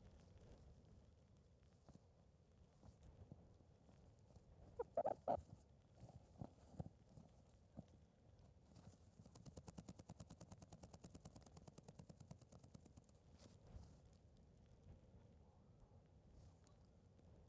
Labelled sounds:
Manx Shearwater (Puffinus puffinus)
- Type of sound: call